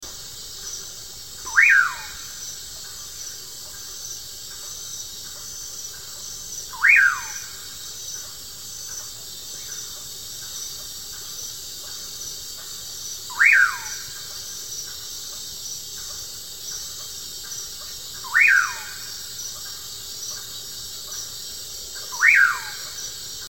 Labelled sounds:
Pauraque (Nyctidromus albicollis)
- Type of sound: Song
- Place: Mana, French Guiana
- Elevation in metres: 5
- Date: 2006-06-09